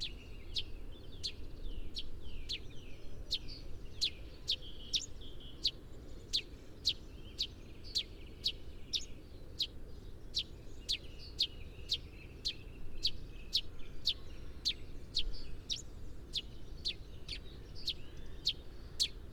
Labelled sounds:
Eurasian Tree Sparrow (Passer montanus)
- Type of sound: call